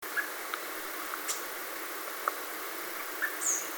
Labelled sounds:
Shear-tailed Grey Tyrant (Muscipipra vetula)
- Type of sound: call
- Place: Antônio Olinto, Paraná, Brazil
- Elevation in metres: 800
- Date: 2016-03-12 07:30